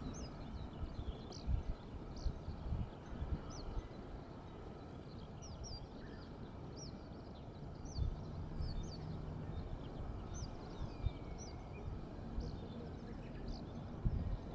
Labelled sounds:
Eurasian Skylark (Alauda arvensis)
- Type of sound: song